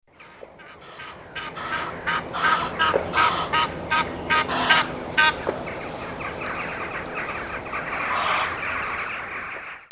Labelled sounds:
Egyptian Goose (Alopochen aegyptiaca)
- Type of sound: call
- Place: Send, Surrey, England, United Kingdom
- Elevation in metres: 10